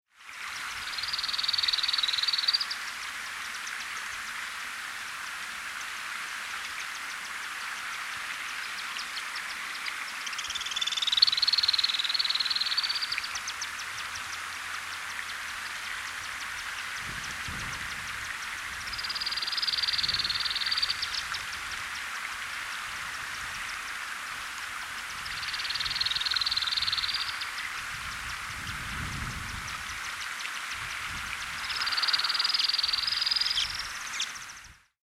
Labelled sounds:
Chestnut-winged Cinclodes (Cinclodes albidiventris)
- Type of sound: call, song
- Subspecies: heterurus
- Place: Pico El Aguila area, Merida, Venezuela
- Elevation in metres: 4000
- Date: 2007-08-09 09:00